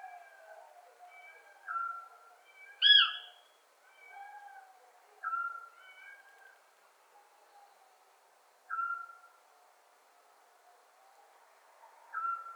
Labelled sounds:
Eurasian Scops Owl (Otus scops)